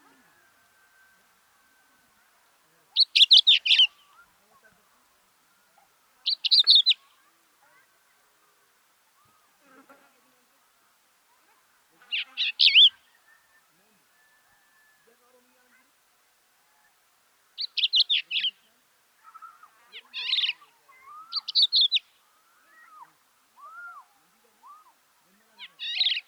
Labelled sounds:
Thekla's Lark (Galerida theklae)
- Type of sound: song